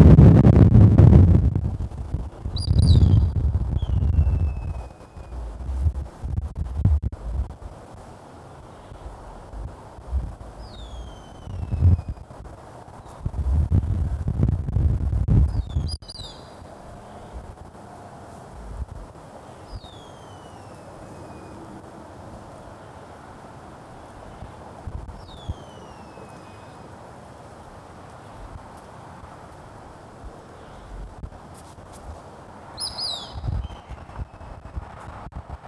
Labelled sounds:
Mississippi Kite (Ictinia mississippiensis)
- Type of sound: call